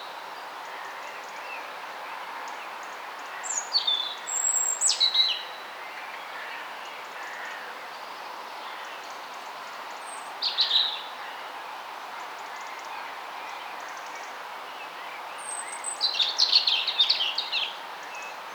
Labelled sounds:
European Robin (Erithacus rubecula)